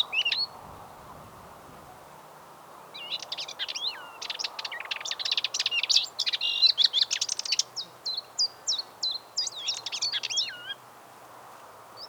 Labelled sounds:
Eastern Subalpine Warbler (Curruca cantillans)
- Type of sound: song